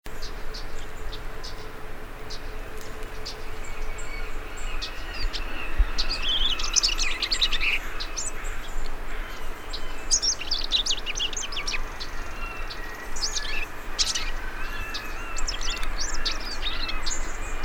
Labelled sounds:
Bewick's Wren (Thryomanes bewickii)